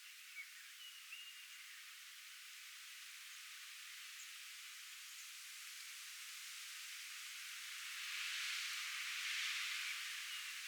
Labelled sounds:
Long-tailed Tit (Aegithalos caudatus)
- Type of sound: call